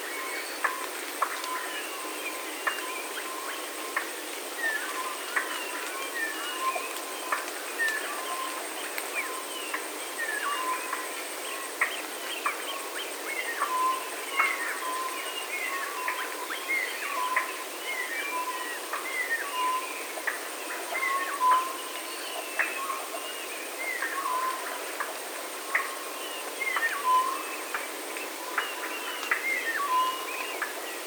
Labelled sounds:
Eastern Nicator (Nicator gularis)
- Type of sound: call
- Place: Arabuko-Sokoke Forest, Kenya
- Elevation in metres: 60
- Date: 2022-04-21 08:00
- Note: harsh "chock"-calls, in the background presumed song of East Coast Boubou